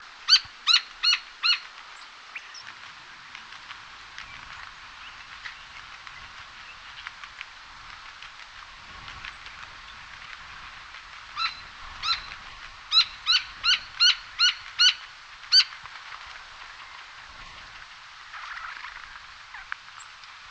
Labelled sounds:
Gila Woodpecker (Melanerpes uropygialis)
- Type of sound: call
- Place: Saguaro National Park, AZ, United States
- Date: 2007-02-19 07:00
- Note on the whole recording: ID certainty 100%. (Archiv. tape 500 side A track 397 seq. A)